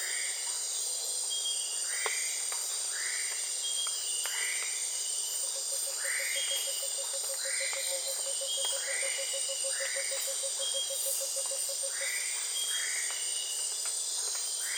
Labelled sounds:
Tawny-bellied Screech Owl (Megascops watsonii)
- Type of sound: song